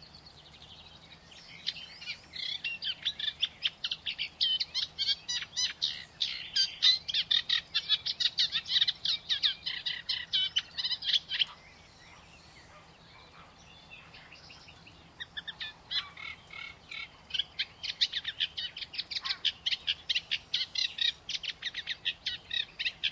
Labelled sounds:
Eurasian Reed Warbler (Acrocephalus scirpaceus)
- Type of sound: song